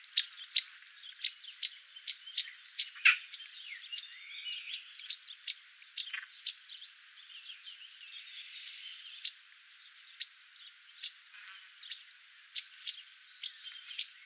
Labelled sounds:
Cetti's Warbler (Cettia cetti)
- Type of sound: alarm call, begging call, call
- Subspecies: cetti
- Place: Mexilhoeira Grande, Portimão, Faro, Portugal
- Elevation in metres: 80
- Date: 2019-06-29 07:30